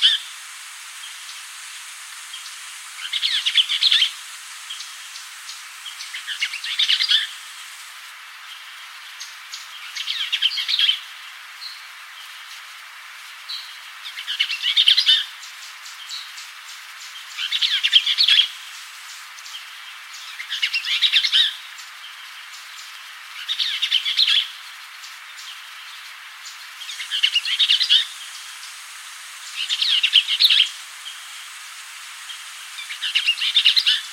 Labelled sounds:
Bell's Vireo (Vireo bellii)
- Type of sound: song